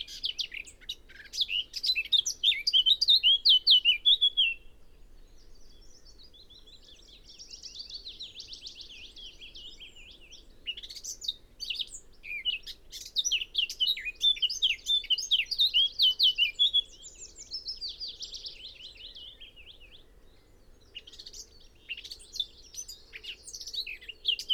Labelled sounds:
Willow Warbler (Phylloscopus trochilus)
- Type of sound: song